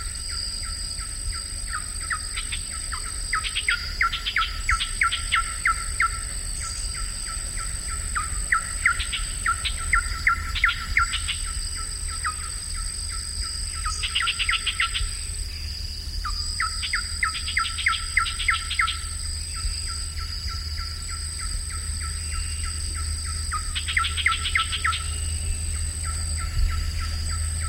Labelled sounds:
Bold-striped Tit-Babbler (Mixornis bornensis)
- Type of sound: song